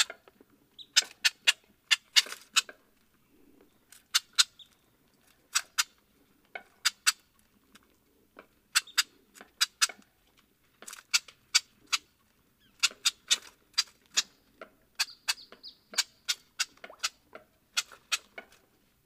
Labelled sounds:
Marsh Wren (Cistothorus palustris)
- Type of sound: call